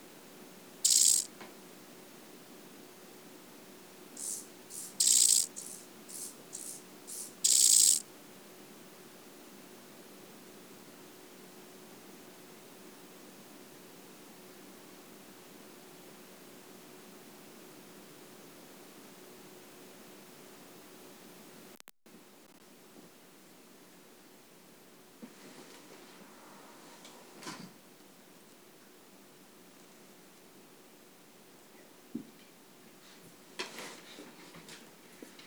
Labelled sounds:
Field Grasshopper (Chorthippus brunneus)
- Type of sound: calling song